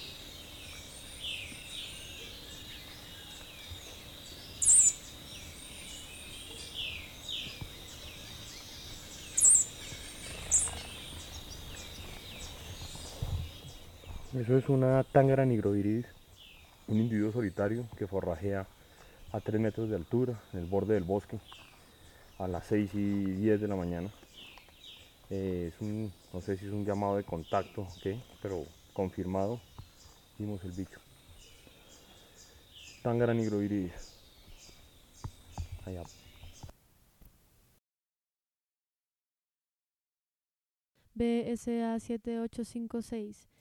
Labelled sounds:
Beryl-spangled Tanager (Tangara nigroviridis)